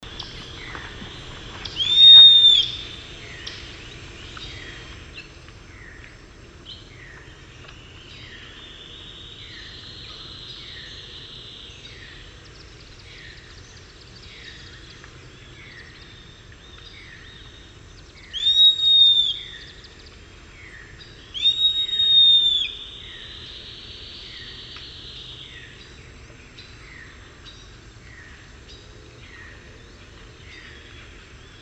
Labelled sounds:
Short-tailed Hawk (Buteo brachyurus)
- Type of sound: song
- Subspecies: brachyurus
- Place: new Chinese connect rd JFK highway/Martin Luthere Kingweg, S Para, Suriname
- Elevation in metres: 10
- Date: 2019-08-05 07:33
- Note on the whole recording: ID can only be tentative as bird not seen